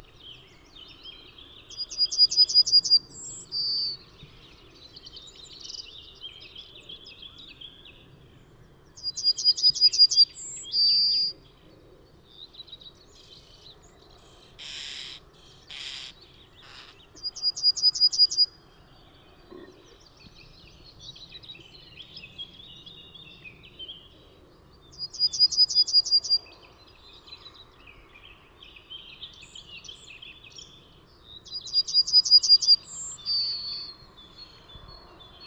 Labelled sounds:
Yellowhammer (Emberiza citrinella)
- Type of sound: song
- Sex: male
- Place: Neckartailfingen, Ziegelhalde, Stuttgart, Baden-Württemberg, Germany
- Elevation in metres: 320
- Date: 2023-04-30 8:30